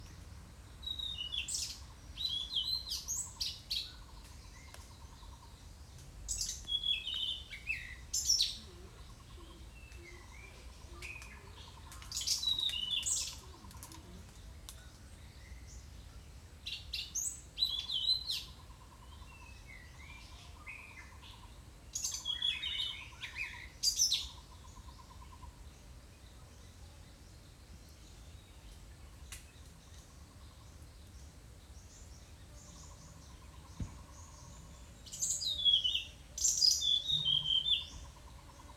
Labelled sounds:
Hainan Blue Flycatcher (Cyornis hainanus)
- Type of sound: imitation, song
- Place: Xinglong Tropical Garden, Wanning, Hainan, China
- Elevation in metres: 70
- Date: 2023-02-17 10:00